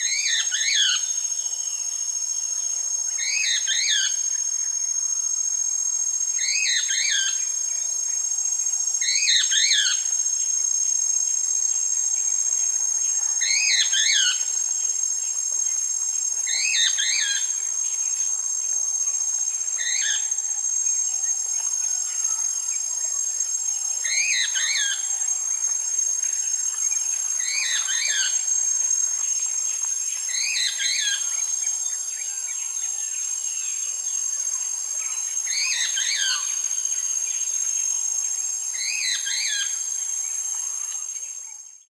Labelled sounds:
Mountain Oriole (Oriolus percivali)
- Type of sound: call